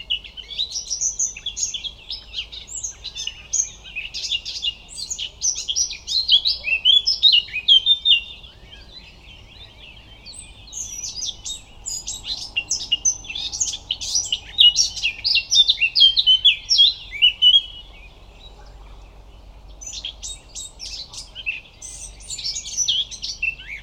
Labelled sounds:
Eurasian Blackcap (Sylvia atricapilla)
- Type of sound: song